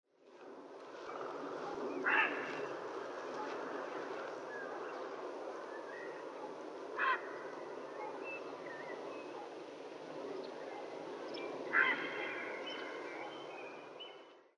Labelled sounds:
Grey Heron (Ardea cinerea)
- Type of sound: alarm call, flight call
- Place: Pietkowo, Podlaskie Voivodeship, Poland
- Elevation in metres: 130
- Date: 2015-04-07 18:30